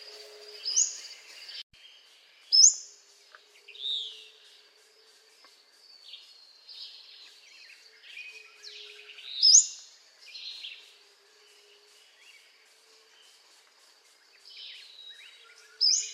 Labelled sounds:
Pacific-slope Flycatcher (Empidonax difficilis)
- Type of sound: call